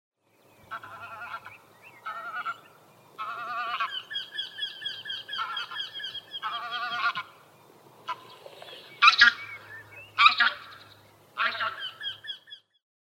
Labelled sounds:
Taiga Bean Goose (Anser fabalis)
- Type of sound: call
- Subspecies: fabalis
- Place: Säva, Uppland, Sweden
- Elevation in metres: 50
- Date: 2011-04-24 08:30
- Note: A single bird flying by